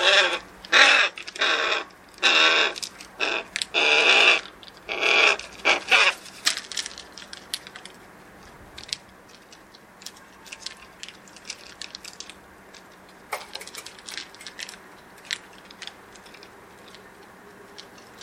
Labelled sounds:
Hooded Crow (Corvus cornix)